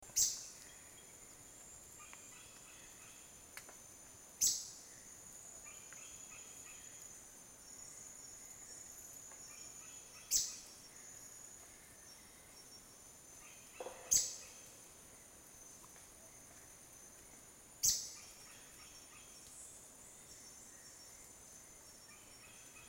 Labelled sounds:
Short-billed Leaftosser (Sclerurus rufigularis)
- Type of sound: call, song
- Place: French Guiana Reserve Naturelle Regionale Tresor, Roura, French Guiana
- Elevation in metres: 240
- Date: 2012-09-07 07:35